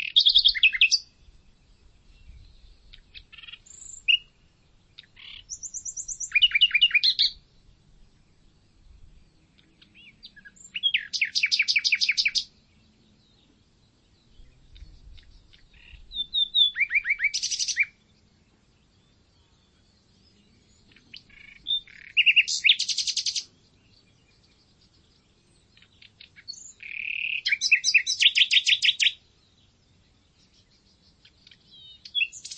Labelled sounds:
Common Nightingale (Luscinia megarhynchos)
- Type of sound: song